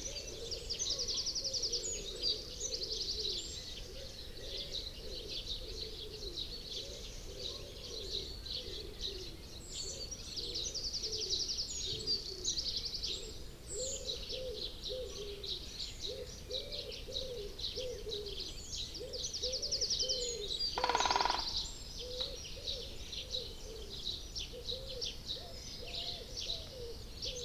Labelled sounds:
Great Spotted Woodpecker (Dendrocopos major)
- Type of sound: drumming